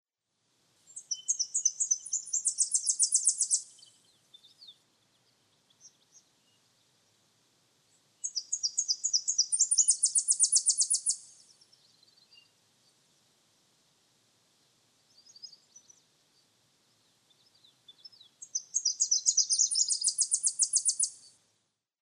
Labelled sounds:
Tennessee Warbler (Leiothlypis peregrina)
- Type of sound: song
- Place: Tawas Point, Michigan, United States
- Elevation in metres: 50
- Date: 2008-05-21